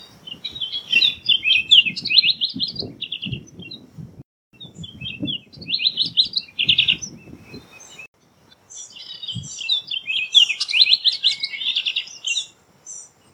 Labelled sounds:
Orchard Oriole (Icterus spurius)
- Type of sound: song
- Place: St. Marks National Wildlife Refuge, Florida, Wakulla County, Florida, United States
- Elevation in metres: 0
- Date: 2019-05-01 08:30
- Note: Recorded and photographed a first spring (Alternate I) male as it sang enthusiastically. The bird was accompanied by a female. Noise reduction applied in Audacity but with partial effect as wind was high that morning. Approximately 10 seconds of 'dead space' was deleted between song phrases and silence inserted to make those deletions apparent